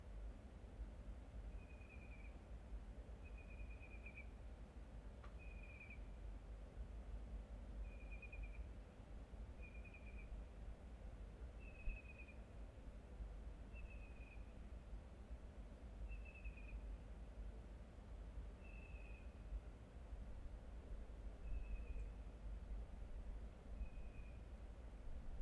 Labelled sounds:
Eurasian Whimbrel (Numenius phaeopus)
- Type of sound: nocturnal flight call
- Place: Oviedo, Asturias, Principado de Asturias, Spain
- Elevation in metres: 400
- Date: 2020-04-26 03:00